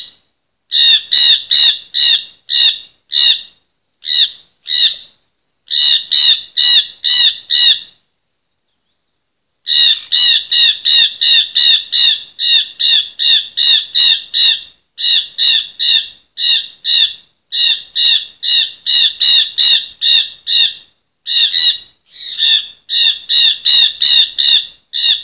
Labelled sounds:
Golden-capped Parakeet (Aratinga auricapillus)
- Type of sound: song